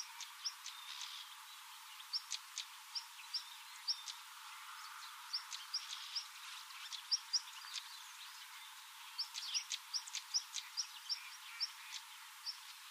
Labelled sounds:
European Stonechat (Saxicola rubicola)